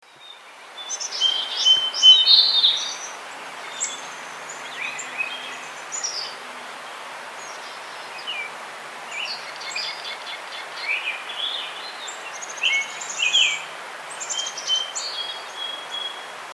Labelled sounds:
Black-capped Chickadee (Poecile atricapillus)
- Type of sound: call
- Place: Wildwood Recreation Area, Clackamas County, Oregon, United States
- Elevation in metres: 380
- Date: 2018-07-07 17:47